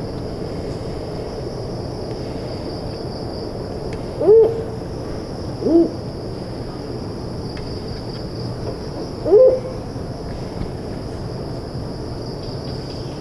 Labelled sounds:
Spotted Wood Owl (Strix seloputo)
- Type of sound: call